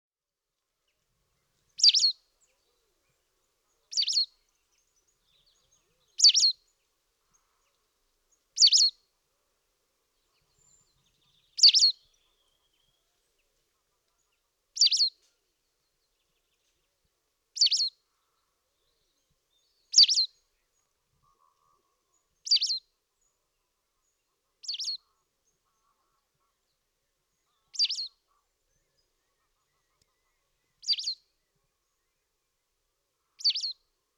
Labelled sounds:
White Wagtail (Motacilla alba)
- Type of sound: song
- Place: Hornö, Mörkö, Södermanland, Sweden
- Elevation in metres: 10
- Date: 2023-04-22 06:36